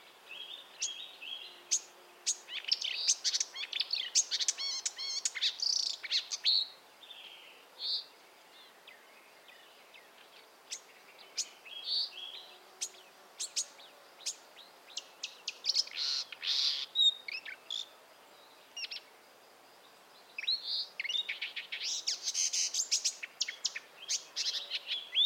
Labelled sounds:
Marsh Warbler (Acrocephalus palustris)
- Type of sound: song
- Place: Arrondissement de Pontarlier (near Frasne), Doubs, Bourgogne-Franche-Comté, France
- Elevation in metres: 850
- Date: 2023-06-14 06:30